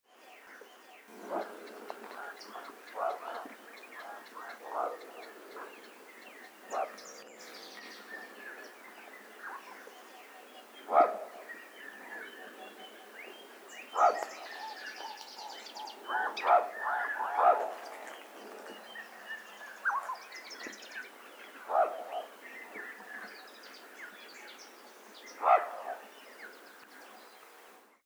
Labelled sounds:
White-necked Raven (Corvus albicollis)
- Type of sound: call
- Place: Udekwa ranger station, Iringa, Tanzania
- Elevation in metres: 1200
- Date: 2011-10-28 05:26
- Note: Two (maybe three) individuals responding to each other in dry savannah near human habitations